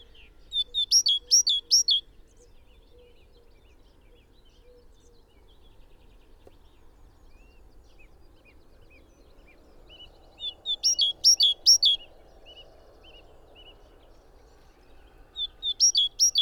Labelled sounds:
Great Tit (Parus major)
- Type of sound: call